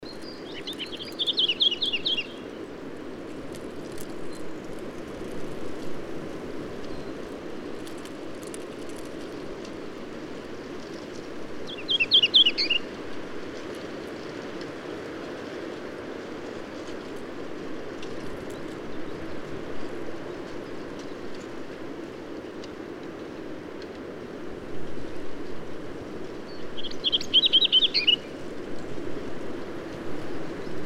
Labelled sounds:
Lesser Whitethroat (Curruca curruca)
- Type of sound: song
- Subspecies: blythi
- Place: Ulytau, Kazakhstan
- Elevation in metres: 713
- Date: 2011-04-29 10:20